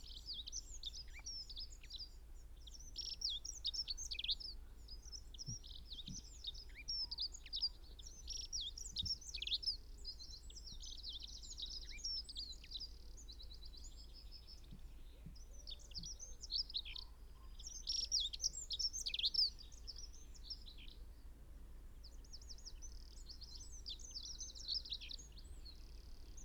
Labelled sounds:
Dunnock (Prunella modularis)
- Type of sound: song
- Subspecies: occidentalis
- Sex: male
- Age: adult
- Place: Ryedale District (near Helperthorpe), North Yorkshire, England, United Kingdom
- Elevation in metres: 110
- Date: 2021-04-25 08:31